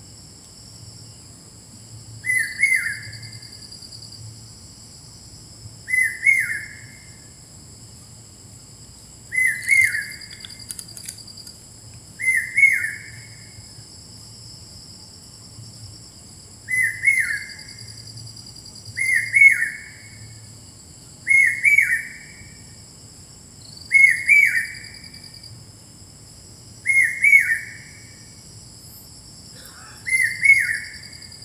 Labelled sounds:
Common Hawk-Cuckoo (Hierococcyx varius)
- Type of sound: call